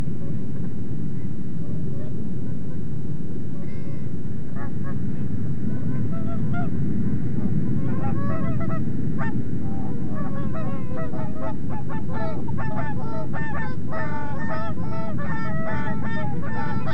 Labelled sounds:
Whooper Swan (Cygnus cygnus)
- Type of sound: nocturnal flight call
- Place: Tacumshane, Wexford, County Wexford, Ireland
- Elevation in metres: 0
- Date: 2022-03-11 21:00